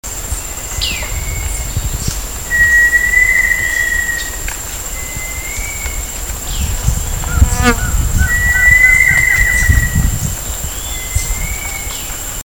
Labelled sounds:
Little Tinamou (Crypturellus soui)
- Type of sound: song
- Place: Coesewijne, Suriname
- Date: 2005-05-28